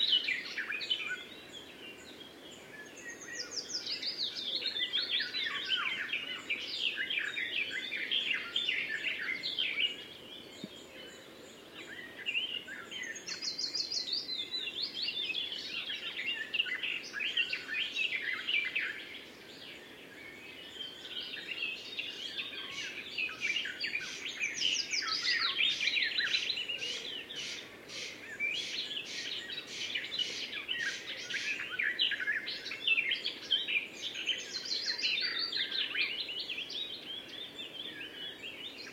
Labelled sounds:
Garden Warbler (Sylvia borin)
- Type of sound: song